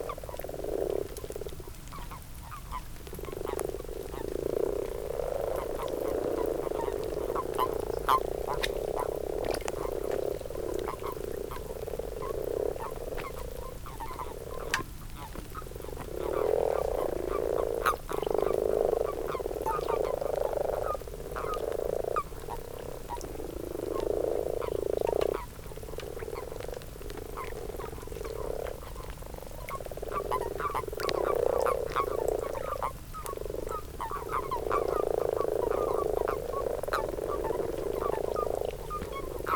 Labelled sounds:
Common Frog (Rana temporaria)
- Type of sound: advertisement call